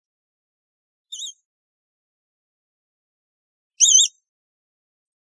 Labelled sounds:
Water Rail (Rallus aquaticus)
- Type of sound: call
- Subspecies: aquaticus
- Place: Łódź, Łódź, województwo łódzkie, Poland
- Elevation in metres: 160
- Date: 2018-01-21 14:00
- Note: Wintering probably young bird